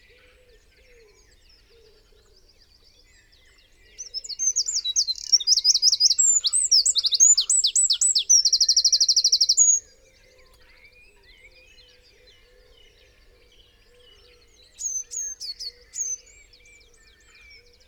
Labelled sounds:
Eurasian Wren (Troglodytes troglodytes)